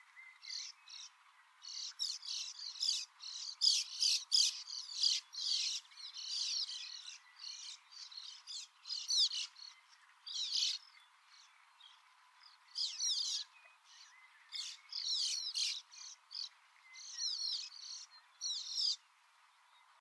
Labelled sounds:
Sand Martin (Riparia riparia)
- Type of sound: call, flight call
- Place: Oder-Spree (near Spreenhagen), Brandenburg, Germany
- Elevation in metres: 40
- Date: 2020-05-10 06:19